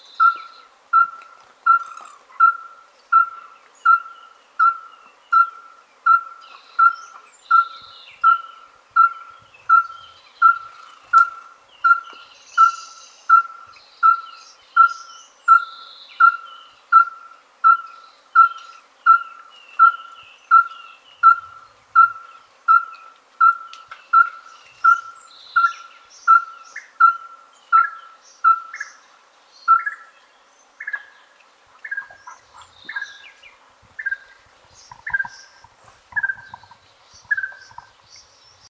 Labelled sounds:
Yellow-fronted Tinkerbird (Pogoniulus chrysoconus)
- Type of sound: song